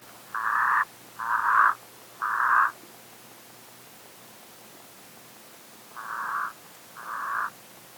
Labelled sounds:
Brown-necked Raven (Corvus ruficollis)
- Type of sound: flight call
- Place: Lac Yasmina, Morocco
- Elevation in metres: 750
- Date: 2012-04-29 06:00